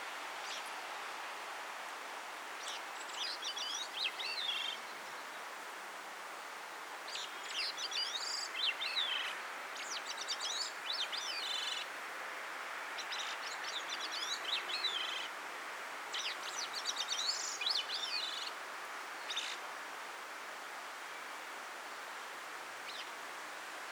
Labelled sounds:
Grey-cheeked Thrush (Catharus minimus)